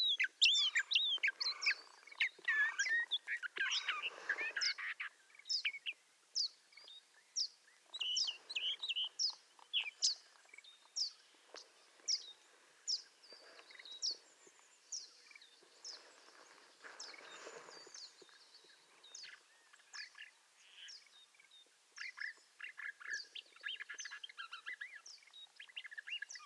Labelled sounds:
Northern Mockingbird (Mimus polyglottos)
- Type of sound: song